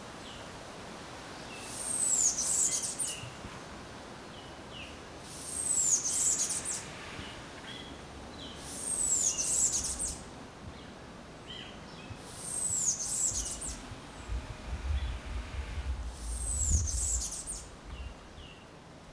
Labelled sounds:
Bananaquit (Coereba flaveola)
- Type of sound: song
- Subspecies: bartholemica
- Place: Windwardside, Saba, Netherlands
- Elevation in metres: 400
- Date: 2013-02-12 14:00
- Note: Typical song heard here. Tall, enclosed canopy, dense undergrowth, quite dry